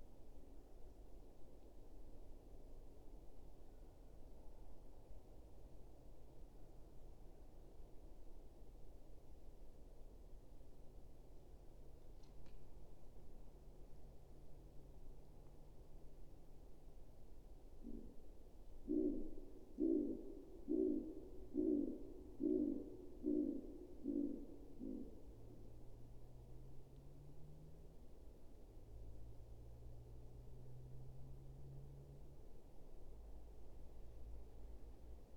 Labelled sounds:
Great Grey Owl (Strix nebulosa)
- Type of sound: song